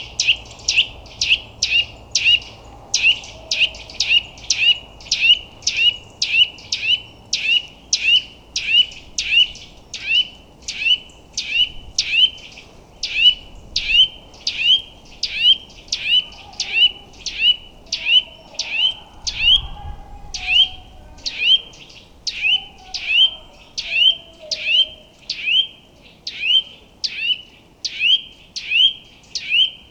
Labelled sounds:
Eurasian Nuthatch (Sitta europaea)
- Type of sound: call